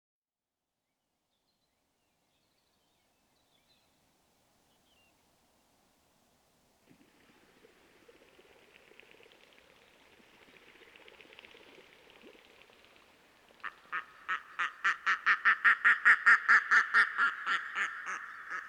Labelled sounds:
Red-throated Loon (Gavia stellata)
- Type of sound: flight call
- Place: Tivedens National Park, Västergötland, Sweden
- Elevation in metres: 170
- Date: 2016-04-09 17:28
- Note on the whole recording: Recorded with Telinga SSM